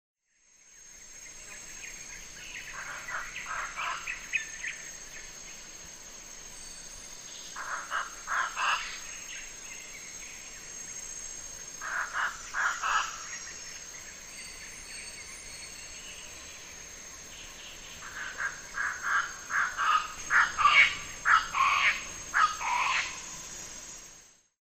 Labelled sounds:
Handsome Spurfowl (Pternistis nobilis)
- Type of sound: call
- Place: Ruhija, Bwindi Impenetrable Forest, Kisoro, Western Region, Uganda
- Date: 2022-06-29 10:00